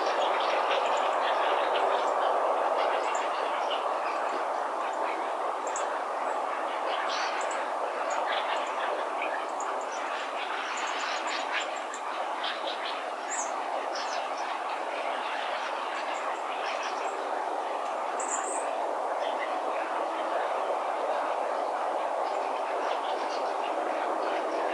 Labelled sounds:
Fieldfare (Turdus pilaris)
- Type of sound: call